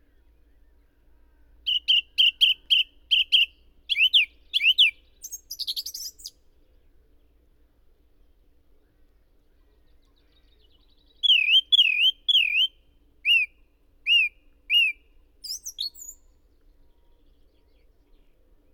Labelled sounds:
Song Thrush (Turdus philomelos)
- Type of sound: song